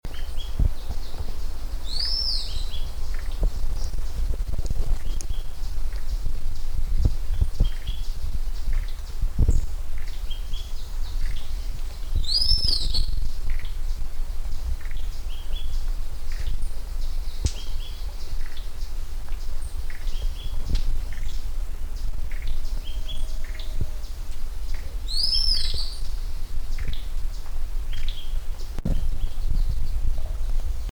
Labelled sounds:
Double-toothed Kite (Harpagus bidentatus)
- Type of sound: call
- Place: Mindo Loma, Pichincha, Ecuador
- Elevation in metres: 1600
- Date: 2005-05-31 8:00